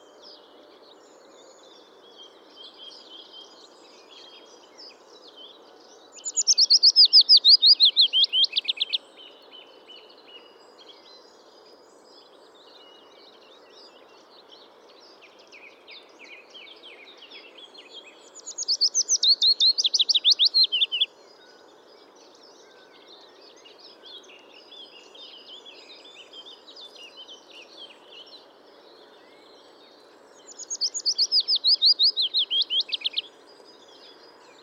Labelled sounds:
Willow Warbler (Phylloscopus trochilus)
- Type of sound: song